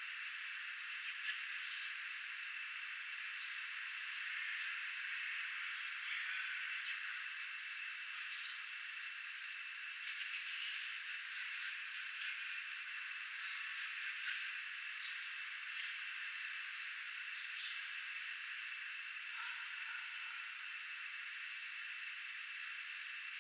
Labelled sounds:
Eurasian Blue Tit (Cyanistes caeruleus)
- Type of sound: song